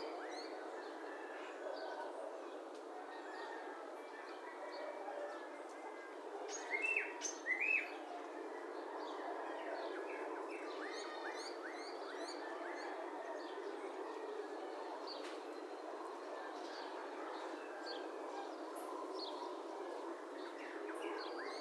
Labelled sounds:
Blue Mockingbird (Melanotis caerulescens)
- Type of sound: song